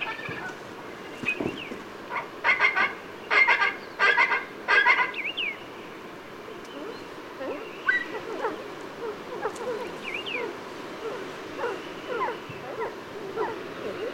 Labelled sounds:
Tibetan Eared Pheasant (Crossoptilon harmani)
- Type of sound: call